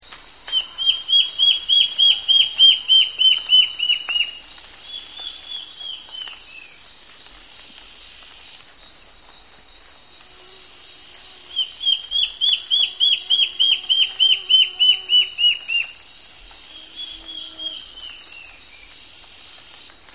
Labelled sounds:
Black-faced Antbird (Myrmoborus myotherinus)
- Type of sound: Song
- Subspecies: myotherinus
- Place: Sajta, Cochabamba, Bolivia
- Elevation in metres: 250
- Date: 1994-11-30 7:30